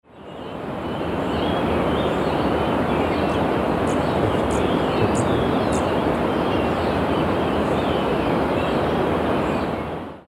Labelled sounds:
Mountain Velvetbreast (Lafresnaya lafresnayi)
- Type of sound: call
- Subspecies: saul
- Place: Napo: Salcedo-Tena road at Río Anatenorio, Ecuador
- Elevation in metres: 3050
- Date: 1996-01-19 5:50